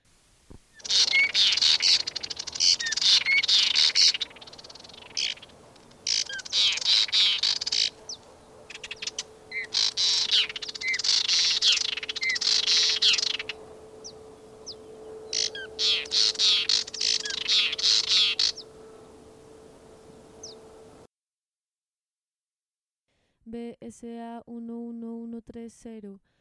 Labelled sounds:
Apolinar's Wren (Cistothorus apolinari)
- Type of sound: duet
- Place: Cundinamarca, Bogotá D.C., Parque La Florida, Colombia
- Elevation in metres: 2600
- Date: 1994-01-22